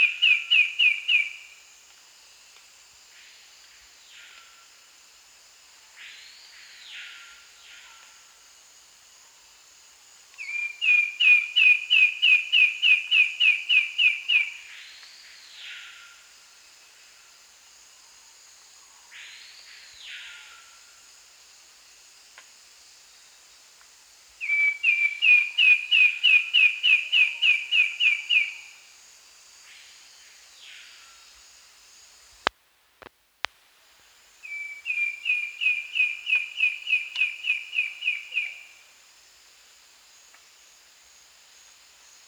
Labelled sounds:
Sooty Antbird (Percnostola fortis)
- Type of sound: song